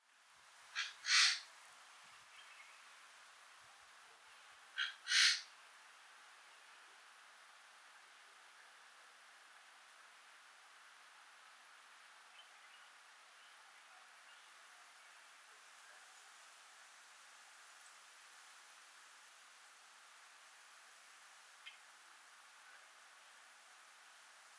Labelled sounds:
White-crowned Robin-Chat (Cossypha albicapillus)
- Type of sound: call, song
- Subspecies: albicapillus
- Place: Le Firdou, Kolda, Casamance, Senegal
- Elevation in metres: 10
- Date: 2017-05-18 19:15